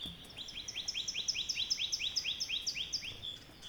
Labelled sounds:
Red-tailed Newtonia (Newtonia fanovanae)
- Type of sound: song
- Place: Andohahela National Park, Anosy, Madagascar
- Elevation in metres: 440
- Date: 2018-10-20 10:20